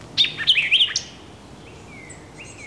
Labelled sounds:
White-eyed Vireo (Vireo griseus)
- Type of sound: song
- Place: Hawkins Road, Burlington County, NJ, United States
- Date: 1998-04-30